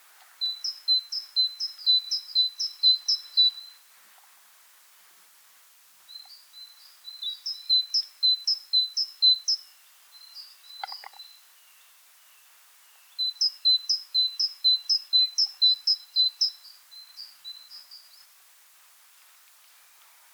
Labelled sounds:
Great Tit (Parus major)
- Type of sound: song
- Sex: male
- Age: adult
- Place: Nowy Sącz, Nowy Sącz, Małopolskie, Poland
- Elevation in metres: 300
- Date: 2021-03-25 17:00